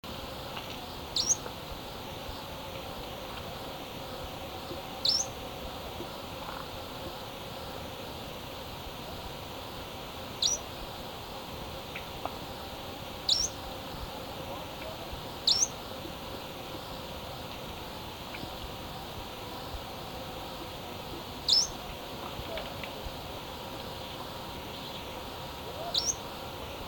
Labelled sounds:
Sichuan Leaf Warbler (Phylloscopus forresti)
- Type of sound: call
- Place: Shillong, East Khasi Hills, Meghalaya, India
- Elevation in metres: 1900
- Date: 2002-12-17 11:26